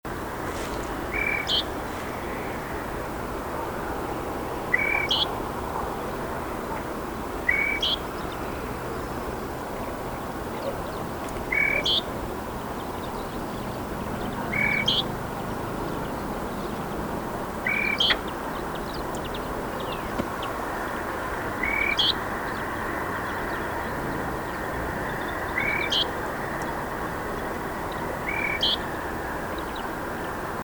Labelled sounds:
Iberian Grey Shrike (Lanius meridionalis)
- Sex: male
- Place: Santo Estêvão, Chaves, Vila Real, Portugal
- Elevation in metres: 360
- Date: 2016-01-02 11:00